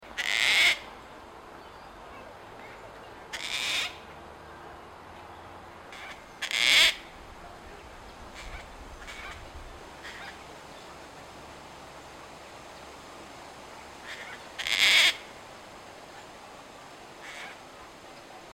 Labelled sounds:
Gang-gang Cockatoo (Callocephalon fimbriatum)
- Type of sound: call
- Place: Healesville, Victoria, Australia
- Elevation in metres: 550
- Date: 2015-01-25 12:00
- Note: A wild immature male and a captive male from Healesville Sanctuary calling